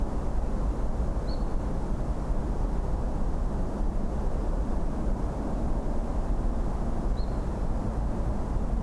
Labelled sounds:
Eurasian Coot (Fulica atra)
- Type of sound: nocturnal flight call
- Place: Cimetière du Père Lachaise, France
- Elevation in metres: 90
- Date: 2022-02-03 02:09
- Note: Thanks for the ID